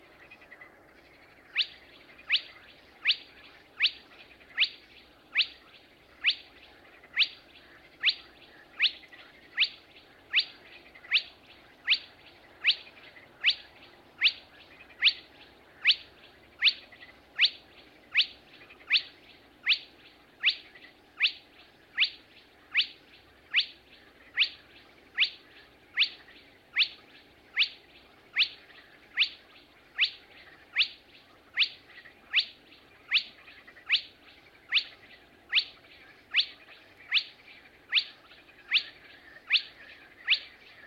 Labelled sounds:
Spotted Crake (Porzana porzana)
- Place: Angers, Maine-et-Loire, Pays de la Loire, France
- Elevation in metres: 20
- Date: 2021-05-31 01:30